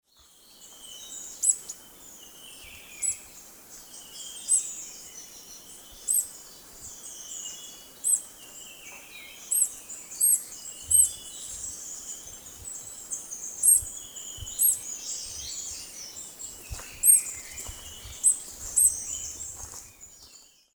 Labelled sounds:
Golden-collared Honeycreeper (Iridophanes pulcherrimus)
- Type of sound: call
- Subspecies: pulcherrimus
- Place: Napo: 'Cabañas San Isidro', 1-2 km SW Cosanga, Ecuador
- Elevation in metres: 2050
- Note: Moore et al. 2013: Bird Sounds of Ecuador DVD Pair foraging